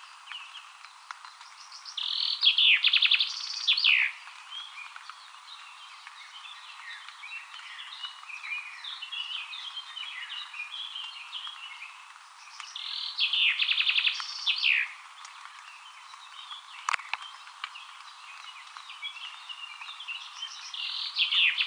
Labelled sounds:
Common Chaffinch (Fringilla coelebs)
- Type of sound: song